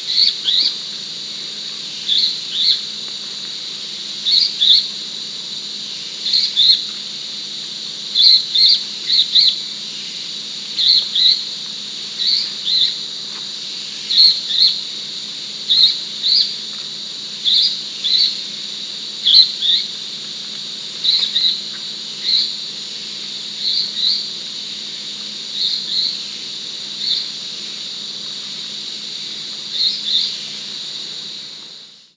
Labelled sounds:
Yellow-bellied Bulbul (Alophoixus phaeocephalus)
- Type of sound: call